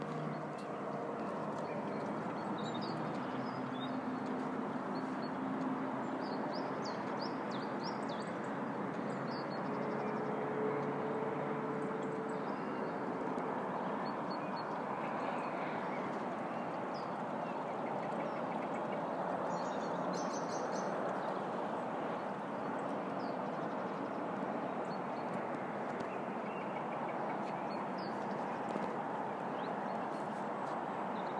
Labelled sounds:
Common Chiffchaff (Phylloscopus collybita)
- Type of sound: song
- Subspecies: unknown
- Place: Great Britain (near Oxford), Oxfordshire, England, United Kingdom
- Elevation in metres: 70
- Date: 2021-03-22 17:45
- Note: Phone recording of a presumed Phylloscopus collybita song, but doesn't appear to match any subspecies' typical song. Mainly alternated 1:1 between typical P. c. collybita "tyew!" and pure upslurred "weep" notes more reminiscent of components of P. c. tristis or P. ibericus song but unlike either of those in structure. Unfortunately I only managed to record one short phrase (0:06 - 0:08) before it stopped singing, but each previous phrase it had similarly slid up and down (like a coal tit!), occasionally repeating one unit twice as in P. c. collybita's typical song. Does anyone recognise this song type or have any thoughts as to the origins or genetic identity of the bird? Are P. c. collybita known to ever incorporate "weep" notes into the song like this? One apparent P. c. collybita-like "huit" call at 0:29; I didn't notice it at the time and don't know if it was from the same bird. I only saw the bird in silhouette at a distance so can't comment on visual characteristics